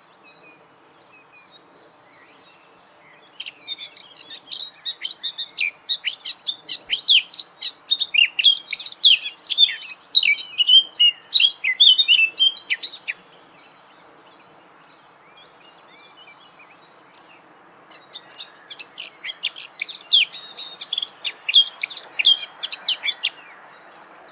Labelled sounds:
Eurasian Blackcap (Sylvia atricapilla)
- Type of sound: song